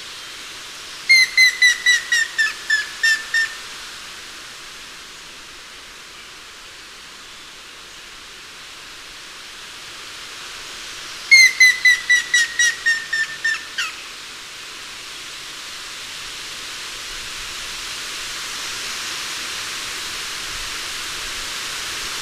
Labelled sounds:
Grey-headed Woodpecker (Picus canus)
- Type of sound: song